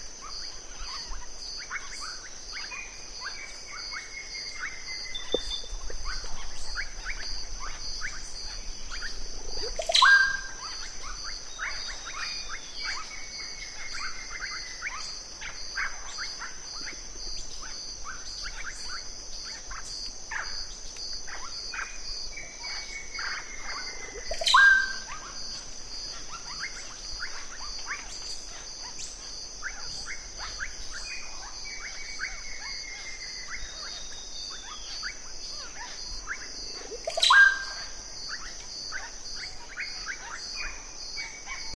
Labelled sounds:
Russet-backed Oropendola (Psarocolius angustifrons)